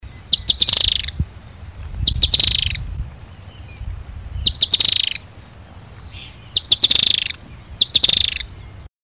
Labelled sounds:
Firewood-gatherer (Anumbius annumbi)
- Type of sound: song
- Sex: female, male
- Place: Córrego Batalha, Guarda-Mor, Minas Gerais, Brazil
- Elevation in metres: 950
- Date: 2007-11-28 09:00